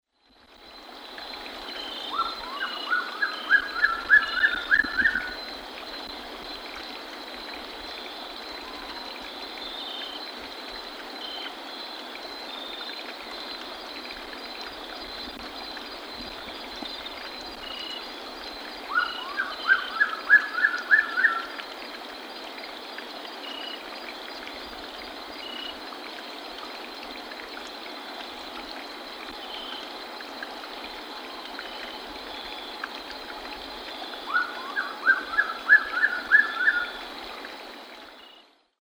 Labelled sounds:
Lyre-tailed Nightjar (Uropsalis lyra)
- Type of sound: song
- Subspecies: lyra
- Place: Napo: km 11.6 Narupa-Loreto road, Ecuador
- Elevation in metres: 1350